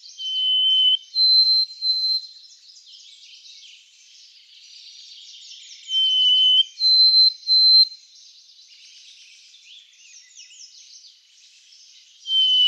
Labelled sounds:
White-throated Sparrow (Zonotrichia albicollis)
- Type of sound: song